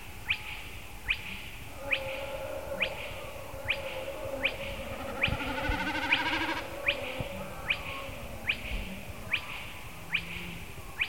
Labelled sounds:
Spotted Crake (Porzana porzana)
- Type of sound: song